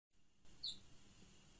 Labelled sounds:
Lapland Longspur (Calcarius lapponicus)
- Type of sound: flight call
- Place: Telpost Brobbelbies Zuid (Najaar) (near Uden), Uden, Noord-Brabant, Netherlands
- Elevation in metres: 20
- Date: 2020-10-05 09:08
- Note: De opname is gemaakt met mijn GSM m.b.v. de ASR app, maar het roep was veel te zacht en de ruis te hard. M.b.v. Audacity aangepast tot een redelijk goede opname